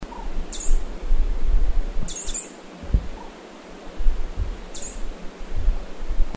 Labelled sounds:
Swallow Tanager (Tersina viridis)
- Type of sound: flight call
- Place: Passo de Camaragibe, Alagoas, Brazil
- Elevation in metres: 10
- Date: 2011-06-13 07:00